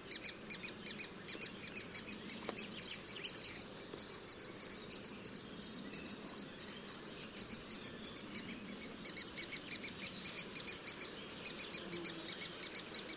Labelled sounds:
Great Spotted Woodpecker (Dendrocopos major)
- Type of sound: begging call